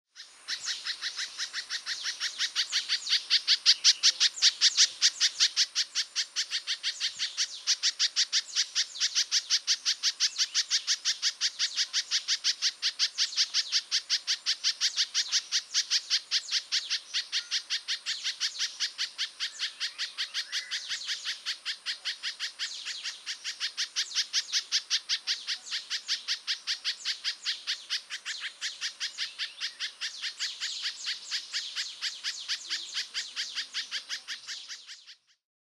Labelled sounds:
Little Spiderhunter (Arachnothera longirostra)
- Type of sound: call
- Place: Old road area. Fraser's Hill (Bukit Fraser), Pahang, Malaysia
- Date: 2014-05-26 16:30